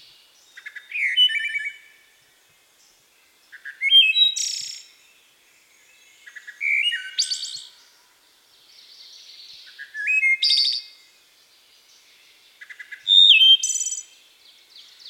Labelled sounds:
Wood Thrush (Hylocichla mustelina)
- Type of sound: song